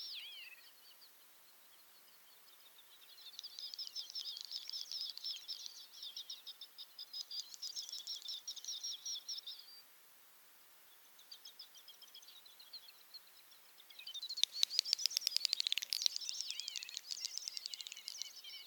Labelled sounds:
Great Snipe (Gallinago media)
- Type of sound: song